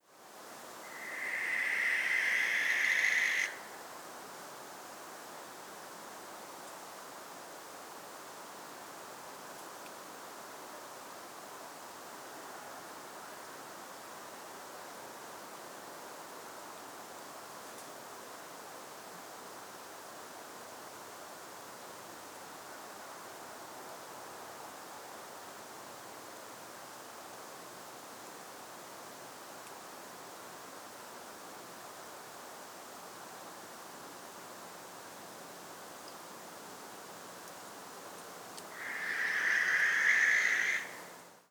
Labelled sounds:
Western Barn Owl (Tyto alba)
- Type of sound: flight call
- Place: Yumurtalık Lagünleri Milli Parkı (Halep çamı ormanı), Adana, Turkey
- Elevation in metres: 0
- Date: 2020-12-27 18:05